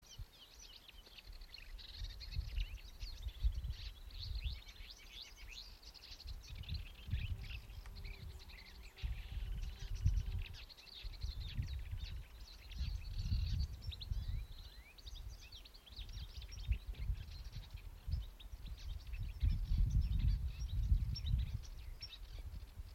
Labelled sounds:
Marsh Warbler (Acrocephalus palustris)
- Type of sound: song
- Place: Strängnäs Municipality, Södermanlands län, Sweden
- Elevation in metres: 10
- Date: 2019-07-12 07:42